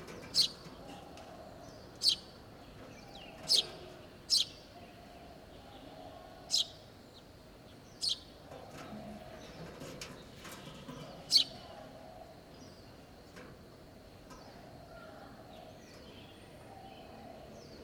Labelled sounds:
Eurasian Tree Sparrow (Passer montanus)
- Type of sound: call